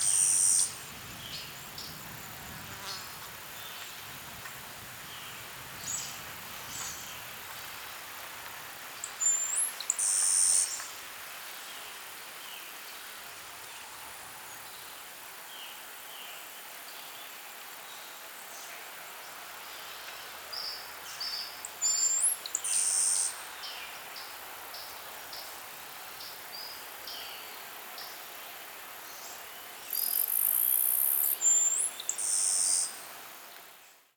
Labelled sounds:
Yellow-browed Sparrow (Ammodramus aurifrons)
- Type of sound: song